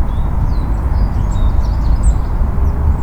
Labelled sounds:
Eurasian Siskin (Spinus spinus)
- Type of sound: song
- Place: Dziki Park Angielski na Gocławiu (near Warszawa), Warszawa, Mazowieckie, Poland
- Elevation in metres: 80
- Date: 2024-03-15 08:00
- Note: morning, town park